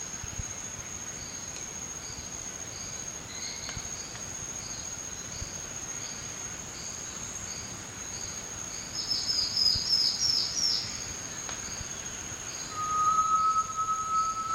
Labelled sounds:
Grey-legged Tinamou (Crypturellus duidae)
- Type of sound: song